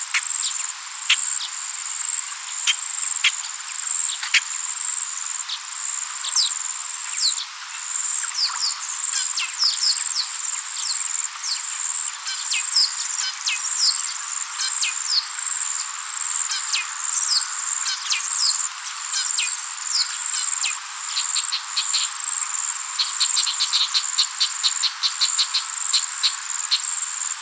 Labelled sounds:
Kilombero Weaver (Ploceus burnieri)
- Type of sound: call
- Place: Kilombero river (sailing on the river), near Ifakara bridge, Ulanga, Morogoro Region, Tanzania
- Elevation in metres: 245
- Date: 2019-06-30 09:02